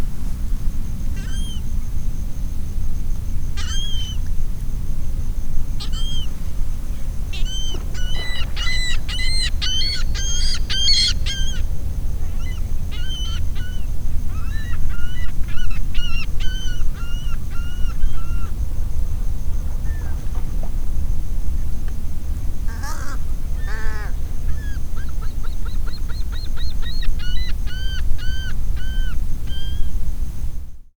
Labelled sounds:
Ring-billed Gull (Larus delawarensis)
- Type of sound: call
- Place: Cuyutlán, Armería Municipality, Colima, Mexico
- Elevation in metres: 0
- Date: 2024-03-17 09:00